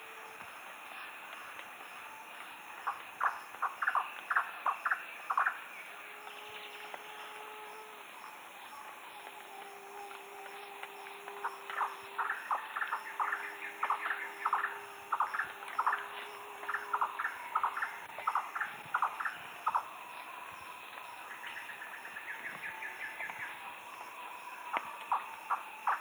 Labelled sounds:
Manu Antbird (Cercomacra manu)